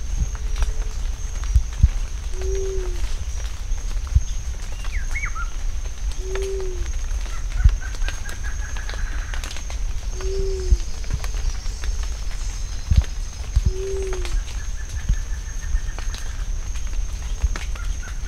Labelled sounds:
Ruddy Quail-Dove (Geotrygon montana)
- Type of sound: song